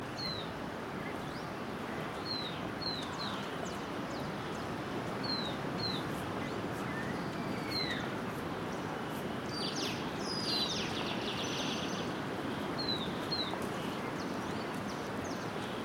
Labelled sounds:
Southern Beardless Tyrannulet (Camptostoma obsoletum)
- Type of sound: begging call, call
- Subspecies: sclateri
- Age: adult, juvenile
- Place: Ayampe River Delta, Manabí, Ecuador
- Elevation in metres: 0
- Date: 2020-02-15 08:18